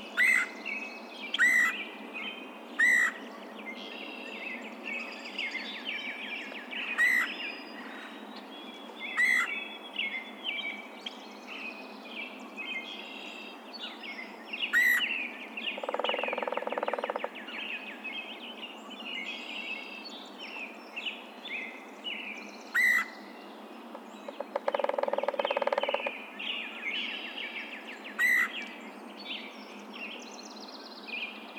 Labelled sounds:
Red-headed Woodpecker (Melanerpes erythrocephalus)